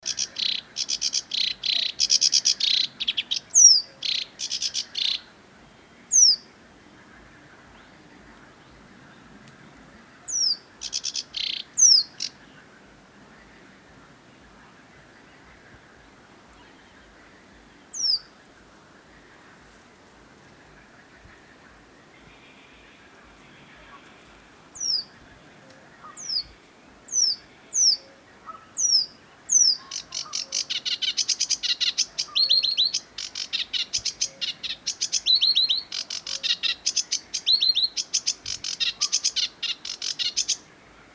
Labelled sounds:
Sedge Warbler (Acrocephalus schoenobaenus)
- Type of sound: song
- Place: Kruibeke, Oost-Vlaanderen, Vlaanderen, Belgium
- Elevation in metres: 0
- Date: 2017-10-13 19:00